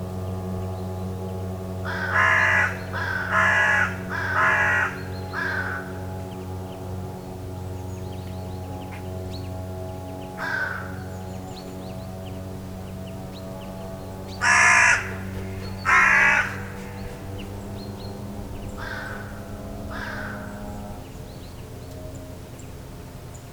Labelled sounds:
Hooded Crow (Corvus cornix)
- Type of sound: alarm call